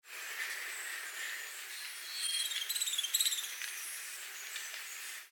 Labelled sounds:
White-booted Racket-tail (Ocreatus underwoodii)
- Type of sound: flight call
- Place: Reserva Las Tangaras, Mindo, Pichincha, Ecuador
- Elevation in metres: 1400
- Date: 2013-12-13 07:36